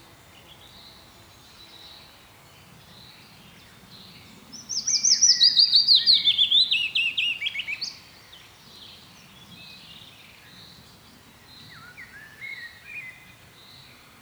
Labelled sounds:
Willow Warbler (Phylloscopus trochilus)
- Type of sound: song